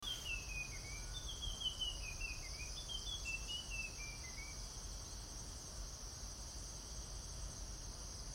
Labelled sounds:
Puff-throated Babbler (Pellorneum ruficeps)
- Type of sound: song
- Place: Luang Prabang Province, Laos
- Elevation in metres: 340
- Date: 2018-09-22 07:34
- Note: Unmodified iPhone voice memo. Bird singing from bushy gully next to dirt road; White-tailed Shama also briefly singing here (also not seen, not recorded). Quiet overcast morning, c 26 C. All mornings noticeably birdless - very few birds in Lao PDR